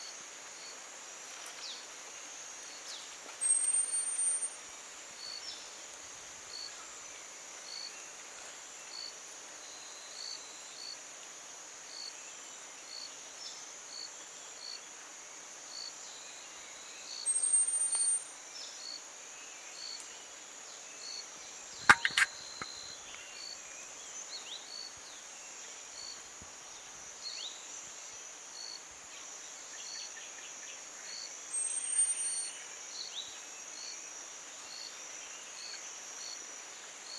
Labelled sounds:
Timor Stubtail (Urosphena subulata)
- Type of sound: song
- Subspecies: undescribed
- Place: Subo, Apui, Alor, Indonesia
- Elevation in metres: 1000
- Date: 2009-12-04 09:00